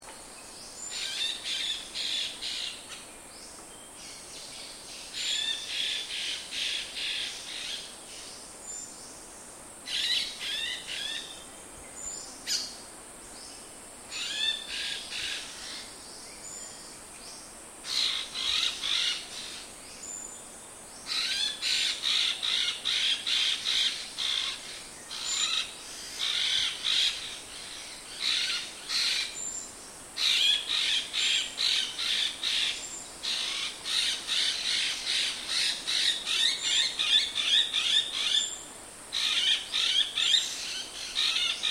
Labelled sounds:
Streak-breasted Bulbul (Hypsipetes siquijorensis)
- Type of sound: call
- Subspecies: siquijorensis
- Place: Siquijor; Bandila, Philippines
- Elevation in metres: 500
- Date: 2010-05-09
- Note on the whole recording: Previously published on AVoCet as AV10799. Certainty: 100%. ID determined by: not specifically indicated; recordist normally sees birds recorded and indicates if any question. GPS: recordist's estimate